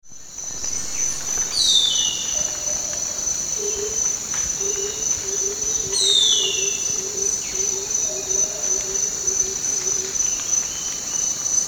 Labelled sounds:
Black-faced Hawk (Leucopternis melanops)
- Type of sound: call?
- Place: ExplorNapo and ACTS, Loreto, Peru
- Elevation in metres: 100
- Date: 2011-08-11 6:57
- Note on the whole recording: After playback. Probably same bird as previous and next cut